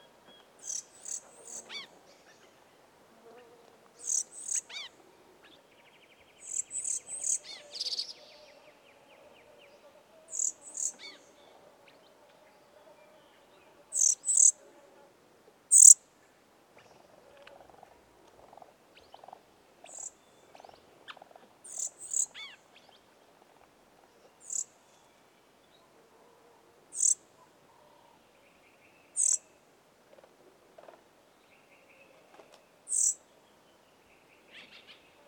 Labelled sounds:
Fiscal Flycatcher (Melaenornis silens)
- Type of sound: song